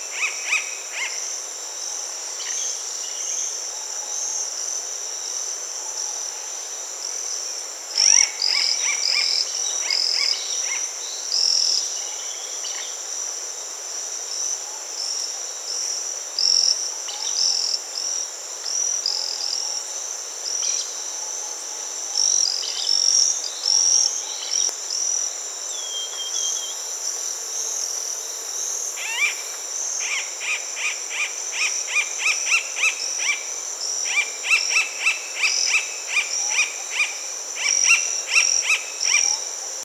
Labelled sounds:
Roadside Hawk (Rupornis magnirostris)
- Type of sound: song